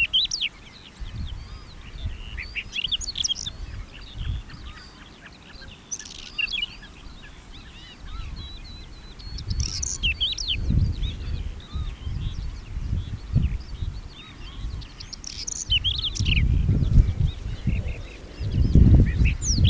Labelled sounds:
Whinchat (Saxicola rubetra)
- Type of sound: song